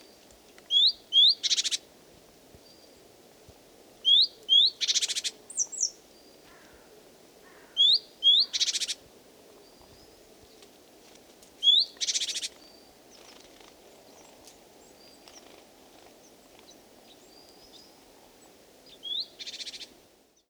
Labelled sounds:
Great Tit (Parus major)
- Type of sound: alarm call
- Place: Paulhac-en-Margeride, Lozère, Occitanie, France
- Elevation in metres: 1300
- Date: 2020-02-13 16:30
- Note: High-pass filtered (750Hz, 6dB). fr-2le + pro-mini parabola